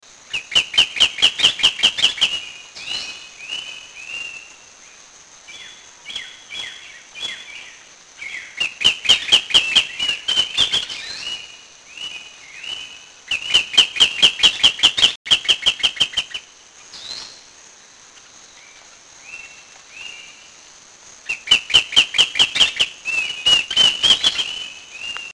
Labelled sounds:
Dusky Antbird (Cercomacroides tyrannina)
- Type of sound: song
- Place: Pipeline Road, Colon, Panama
- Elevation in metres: 50
- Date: 2012-05-05